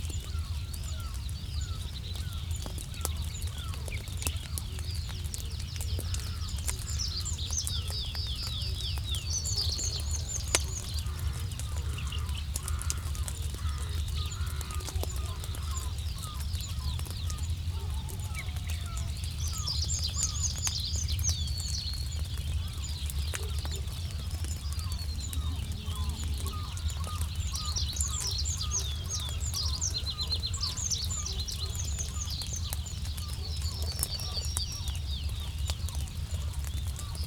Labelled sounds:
Vega Gull (Larus vegae)
- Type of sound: flight call, nocturnal flight call, song
- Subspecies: mongolicus
- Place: Kabansky District, Buryatiya Republits, Russian Federation
- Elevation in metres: 460
- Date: 2019-06-22 04:00